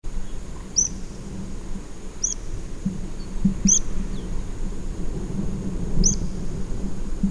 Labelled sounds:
Water Pipit (Anthus spinoletta)
- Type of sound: flight call
- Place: Stelvio National Park, Brescia, Lombardy, Italy
- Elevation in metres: 1900
- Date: 2014-05-25 11:30